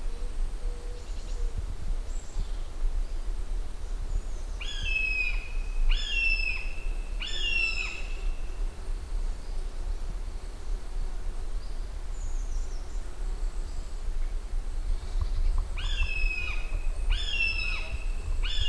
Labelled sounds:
Common Buzzard (Buteo buteo)
- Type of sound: call